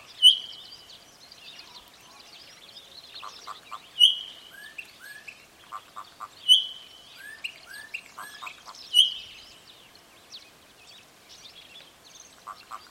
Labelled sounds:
Bokmakierie (Telophorus zeylonus)